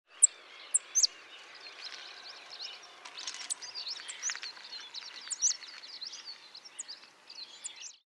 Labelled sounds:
Grassland Yellow Finch (Sicalis luteola)